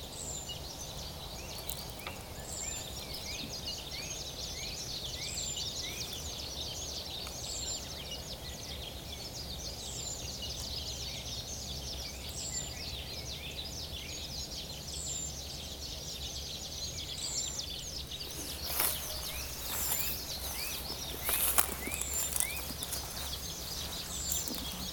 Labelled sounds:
Chestnut-faced Babbler (Zosterornis whiteheadi)
- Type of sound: call